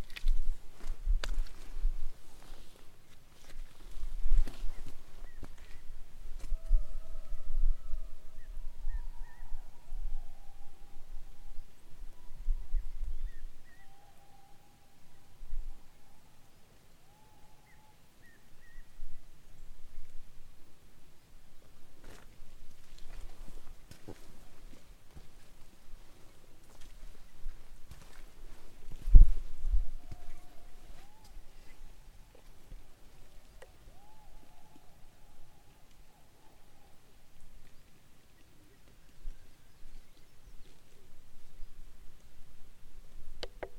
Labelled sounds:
Tawny Antpitta (Grallaria quitensis)
- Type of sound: song